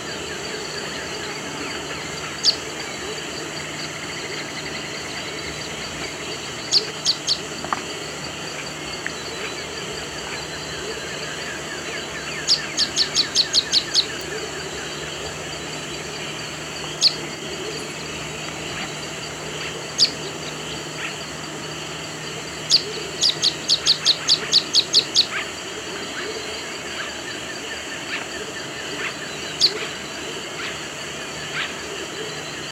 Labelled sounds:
Social Flycatcher (Myiozetetes similis)
- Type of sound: song